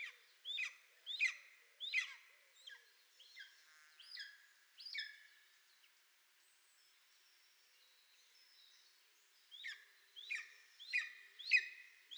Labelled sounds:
Golden Eagle (Aquila chrysaetos)
- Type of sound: begging call